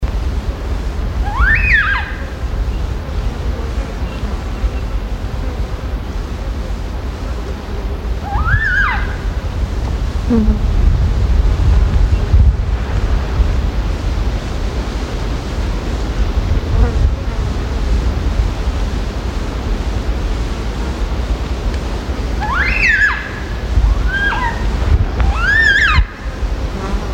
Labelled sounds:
Carnaby's Black Cockatoo (Zanda latirostris)
- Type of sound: call
- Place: Stirling Range NP, WA, Australia
- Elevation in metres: 280
- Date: 1997-09-17 09:30